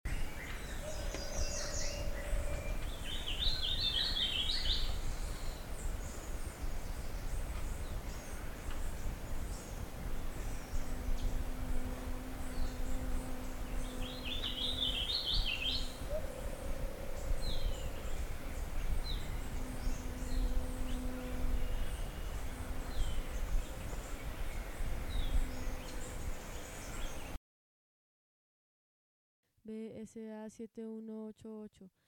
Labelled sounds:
Red-headed Barbet (Eubucco bourcierii)
- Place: PNN Cueva de los Guácharos, Colombia
- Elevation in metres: 1810
- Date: 2000-01-11